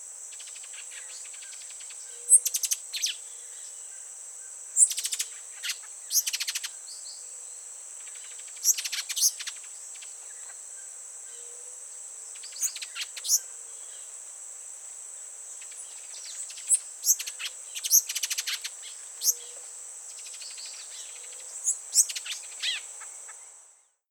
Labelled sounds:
Lemon-rumped Tanager (Ramphocelus icteronotus)
- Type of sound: call